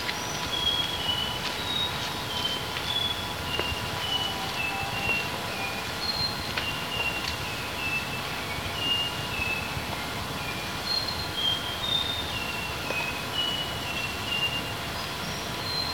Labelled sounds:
Northern Nightingale-Wren (Microcerculus philomela)
- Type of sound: song